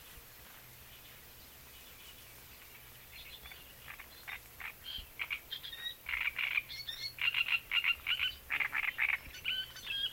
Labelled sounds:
Great Reed Warbler (Acrocephalus arundinaceus)
- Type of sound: song